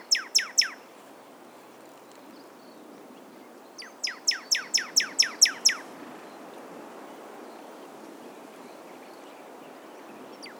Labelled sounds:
Pyrrhuloxia (Cardinalis sinuatus)
- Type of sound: song